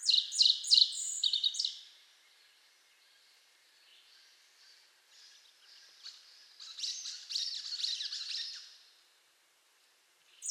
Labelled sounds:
Rusty Sparrow (Aimophila rufescens)
- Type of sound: song